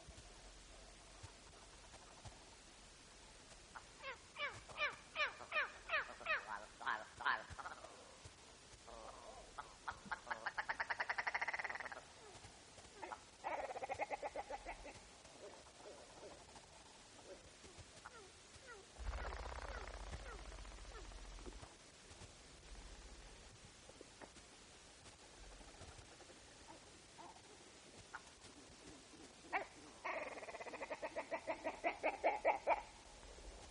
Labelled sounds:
Willow Ptarmigan (Lagopus lagopus)
- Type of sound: call